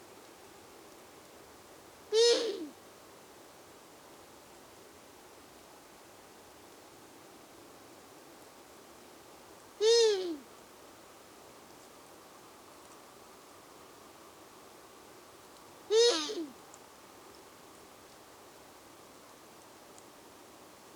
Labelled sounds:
Long-eared Owl (Asio otus)
- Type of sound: call